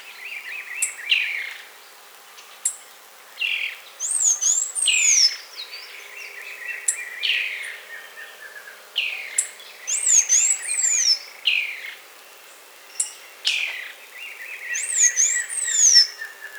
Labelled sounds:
Half-collared Sparrow (Arremon semitorquatus)
- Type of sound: song